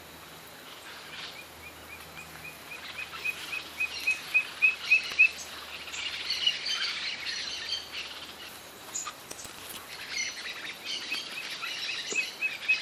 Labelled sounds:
Rusty-breasted Nunlet (Nonnula rubecula)
- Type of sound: song
- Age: adult
- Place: Goiânia, Goiás, Fazenda Lageado, Brazil
- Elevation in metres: 900
- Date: 2021-06-03 7:15